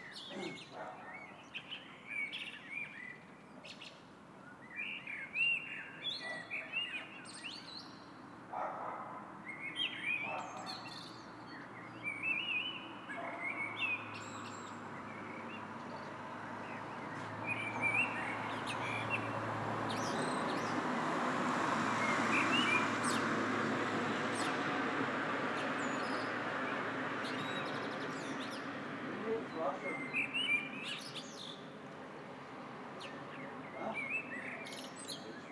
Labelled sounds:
Common Blackbird (Turdus merula)
- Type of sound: song